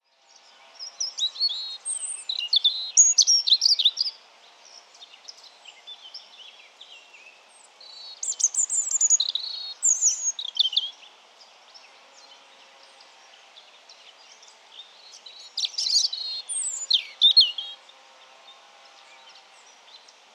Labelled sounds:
European Robin (Erithacus rubecula)
- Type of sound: song
- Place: Cordes-sur-Ciel, Tarn, Occitanie, France
- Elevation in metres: 180
- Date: 2020-03-21 14:35